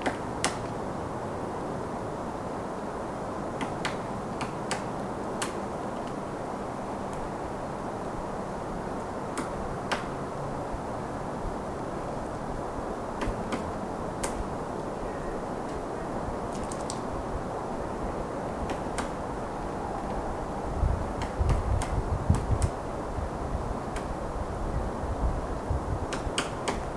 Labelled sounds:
Black Woodpecker (Dryocopus martius)
- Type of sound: call